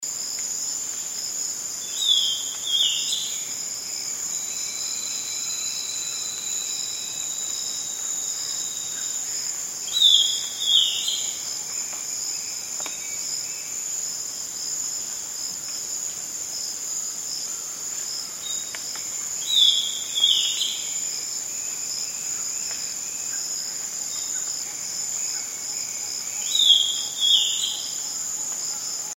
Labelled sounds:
Ringed Antpipit (Corythopis torquatus)
- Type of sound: song
- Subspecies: anthoides
- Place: Paragominas, State of Pará, Brazil
- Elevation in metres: 80
- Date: 2021-04-03 07:00
- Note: Recording made by Audiomoth